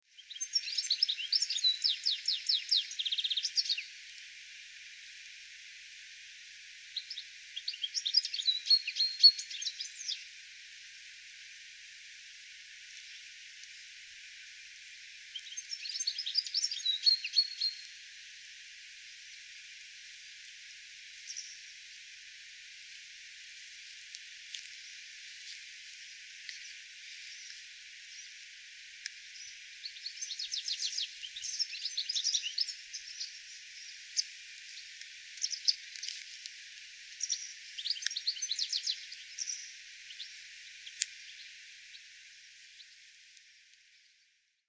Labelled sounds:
European Goldfinch (Carduelis carduelis)
- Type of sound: song
- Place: Vainikkala, Lappeenranta, South Karelia, Finland
- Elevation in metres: 40
- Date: 2014-08-02 11:05